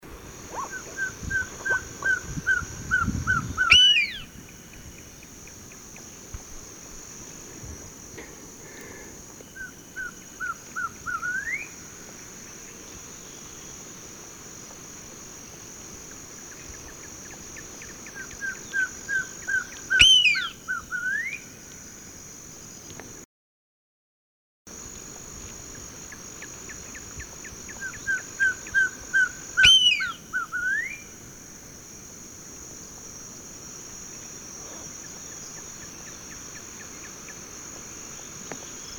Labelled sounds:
Watkins's Antpitta (Grallaria watkinsi)
- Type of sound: song
- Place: Guayas: Cerro La Torre, Ecuador
- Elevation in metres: 600
- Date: 1992-07-15